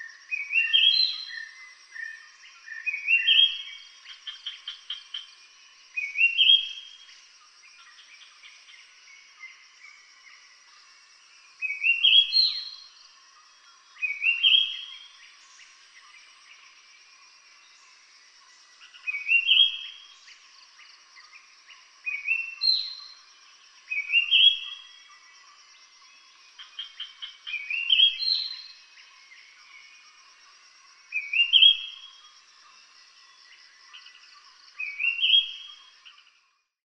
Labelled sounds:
White-chested Babbler (Pellorneum rostratum)
- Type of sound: song